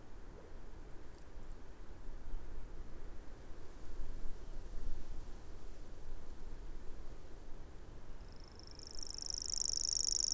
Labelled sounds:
Common Grasshopper Warbler (Locustella naevia)
- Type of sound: song